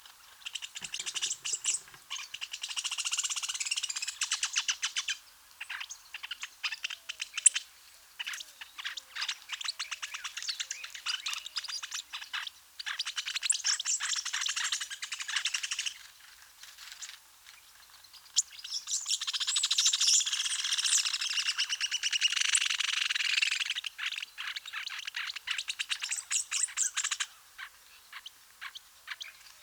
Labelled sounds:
White-throated Towhee (Melozone albicollis)
- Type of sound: call
- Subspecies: albicollis
- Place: Guadalupe Hidalgo, San Lorenzo Cacaotepec, Oaxaca, Mexico
- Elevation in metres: 1600
- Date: 2022-01-08 08:30